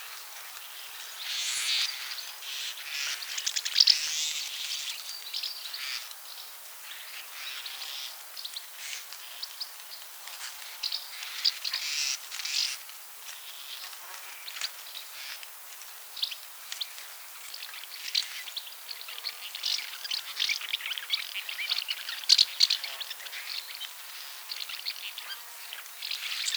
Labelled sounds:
Common House Martin (Delichon urbicum)